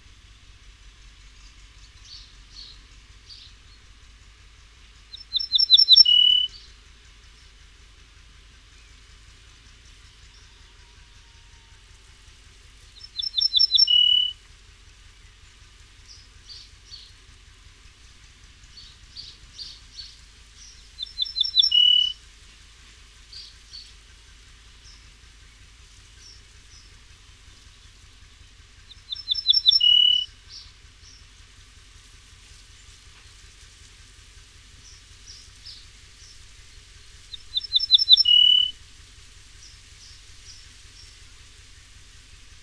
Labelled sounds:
Ortolan Bunting (Emberiza hortulana)
- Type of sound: song